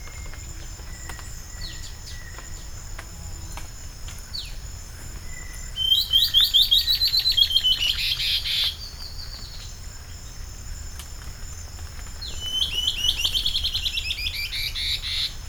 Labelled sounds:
Bicolored Antbird (Gymnopithys bicolor)
- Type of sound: song